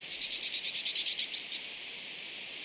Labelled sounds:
Rusty-crowned Tit-Spinetail (Leptasthenura pileata)
- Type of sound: call
- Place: Llanganuco lake area, Ancash, Peru
- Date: 2008-07-25 07:00
- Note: ID certainty 100%. (Archiv. tape 532 side A track 25 seq. A)